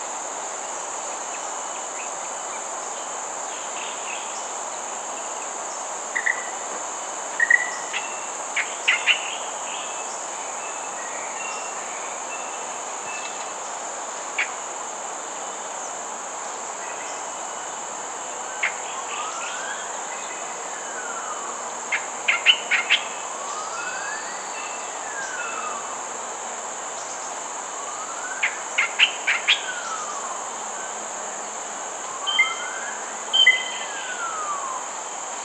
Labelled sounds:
Olive-winged Bulbul (Pycnonotus plumosus)
- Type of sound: song